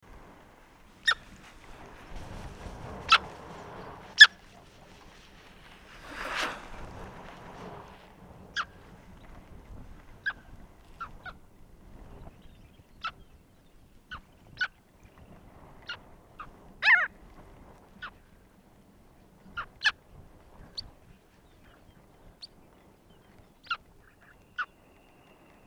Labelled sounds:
Parasitic Jaeger (Stercorarius parasiticus)
- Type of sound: call
- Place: Gaswell Road, Barrow, North Slope Borough, Alaska, United States
- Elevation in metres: 0
- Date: 2014-06-28 10:30